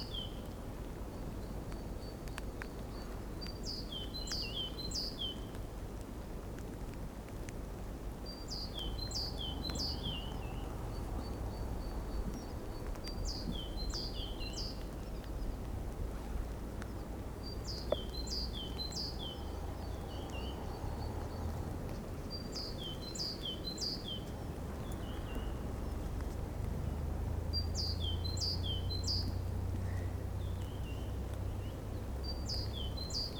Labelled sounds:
Great Tit (Parus major)
- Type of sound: song